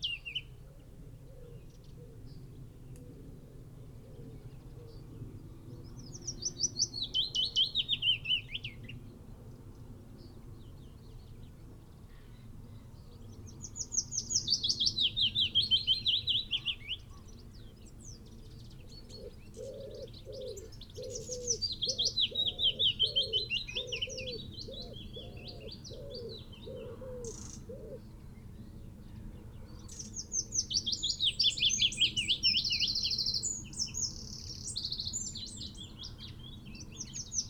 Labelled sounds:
Willow Warbler (Phylloscopus trochilus)
- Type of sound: song